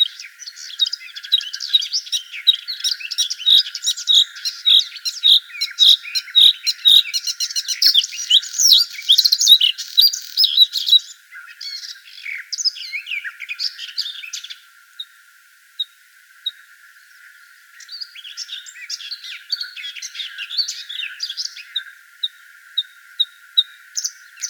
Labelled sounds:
Bluethroat (Luscinia svecica)
- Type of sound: song